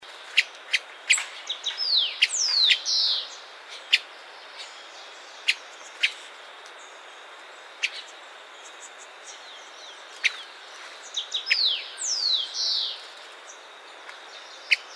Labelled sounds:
Tooth-billed Tanager (Piranga lutea)
- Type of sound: call
- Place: SFF Otun-Quimbaya, Pereira, Risaralda, C Andes, Colombia
- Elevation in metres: 1875
- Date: 2012-04-26 07:30
- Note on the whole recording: In grounds of lodge. Male